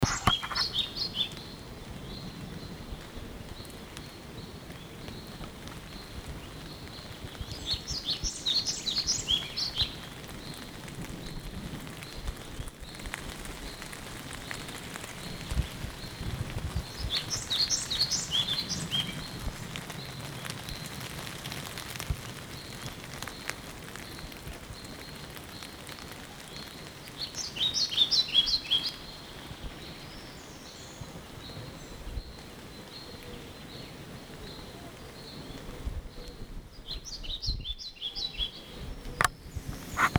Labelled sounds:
European Pied Flycatcher (Ficedula hypoleuca)
- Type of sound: song
- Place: Sint Odiliënberg, Roerdalen, Limburg, Netherlands
- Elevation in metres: 50
- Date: 2018-04-29 12:23